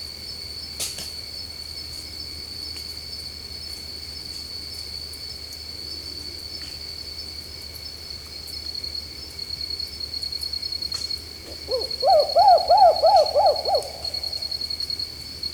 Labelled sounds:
Mottled Owl (Strix virgata)